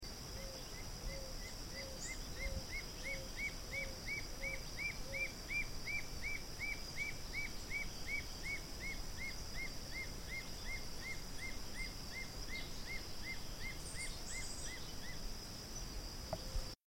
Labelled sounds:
Rusty-breasted Nunlet (Nonnula rubecula)
- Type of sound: call
- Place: RPPN Chácara Edith, Brusque, Santa Catarina, Brazil
- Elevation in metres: 30
- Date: 2011-10-02 13:15